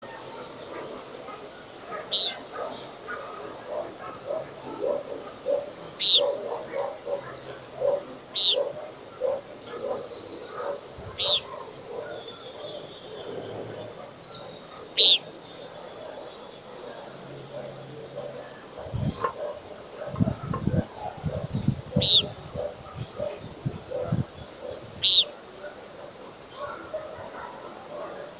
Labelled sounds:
Common Nighthawk (Chordeiles minor)
- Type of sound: flight call
- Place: Praia do Laranjal, Pelotas, Rio Grande do Sul, Brazil
- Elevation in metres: 10
- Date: 2016-01-31 08:30